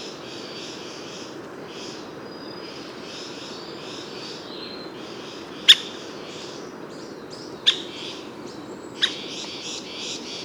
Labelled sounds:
White-backed Woodpecker (Dendrocopos leucotos)
- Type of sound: call